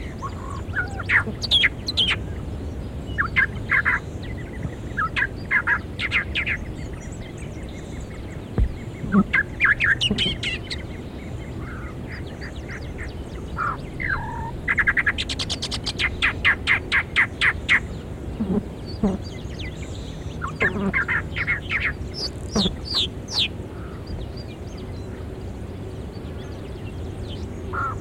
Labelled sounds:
Long-tailed Mockingbird (Mimus longicaudatus)
- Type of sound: song